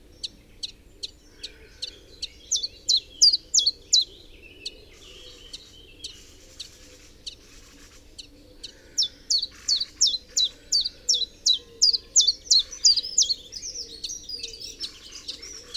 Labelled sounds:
Common Chiffchaff (Phylloscopus collybita)
- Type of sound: song